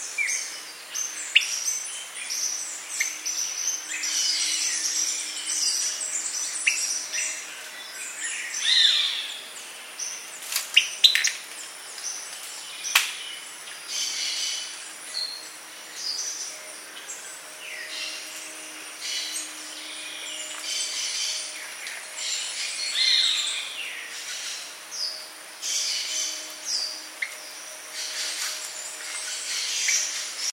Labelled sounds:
Riverside Tyrant (Knipolegus orenocensis)